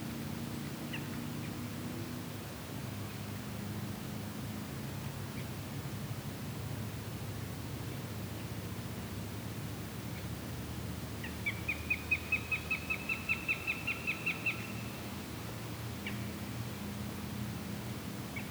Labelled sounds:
Northern Goshawk (Accipiter gentilis)
- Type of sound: call